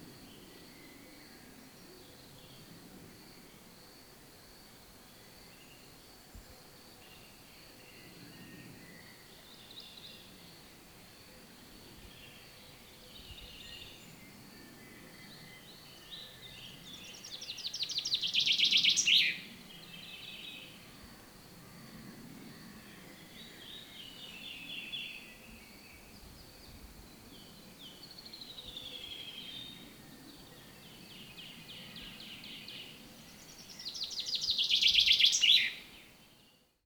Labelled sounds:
Common Chaffinch (Fringilla coelebs)
- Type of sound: song